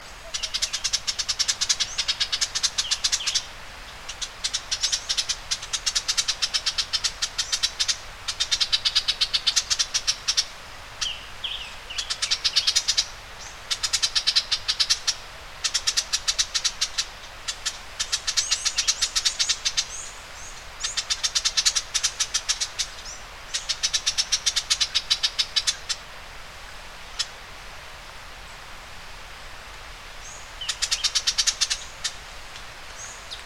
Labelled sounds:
Long-billed Wren (Cantorchilus longirostris)